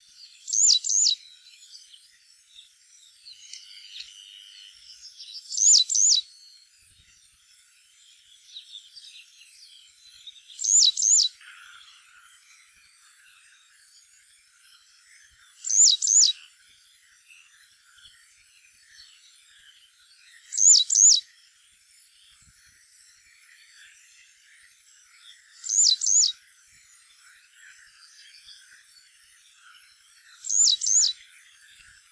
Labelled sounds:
Western Yellow Wagtail (Motacilla flava)
- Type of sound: song
- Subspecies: flava
- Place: Berlin, Berlin, Germany
- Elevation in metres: 50
- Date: 2013-05-09 10:00